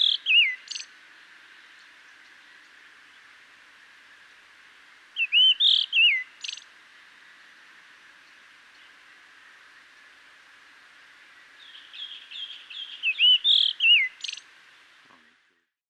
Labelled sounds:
Kurrichane Thrush (Turdus libonyana)
- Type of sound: song